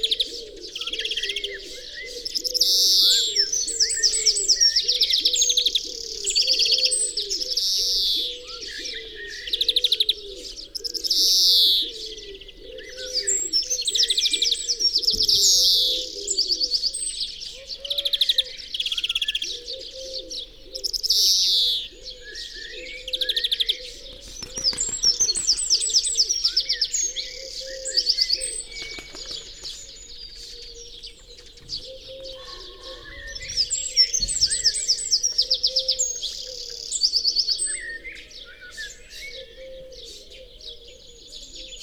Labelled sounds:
European Greenfinch (Chloris chloris)
- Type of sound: song